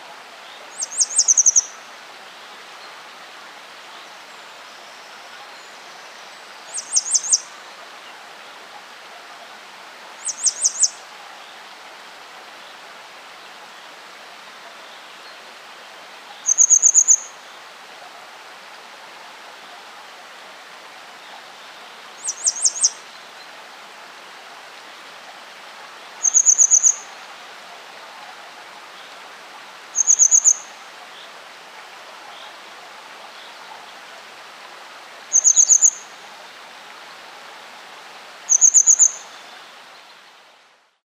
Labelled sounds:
Grey Wagtail (Motacilla cinerea)
- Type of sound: song